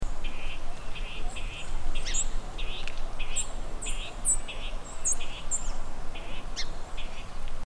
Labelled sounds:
Bewick's Wren (Thryomanes bewickii)
- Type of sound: call
- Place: Rocky Point Bird Observatory, Metchosin, Vancouver Island, BC, Canada
- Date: 2012-09-20 10:09